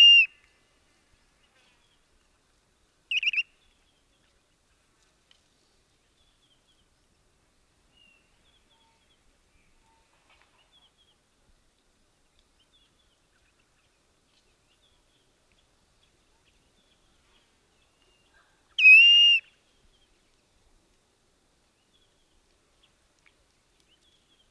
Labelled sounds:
Blue-naped Mousebird (Urocolius macrourus)
- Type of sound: call